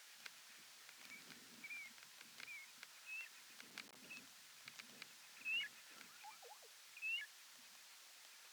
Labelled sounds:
Pacific Golden Plover (Pluvialis fulva)
- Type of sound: flight call, nocturnal flight call
- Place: Chandmani, Khovd, Mongolia
- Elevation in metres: 3200
- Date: 2022-08-30 06:00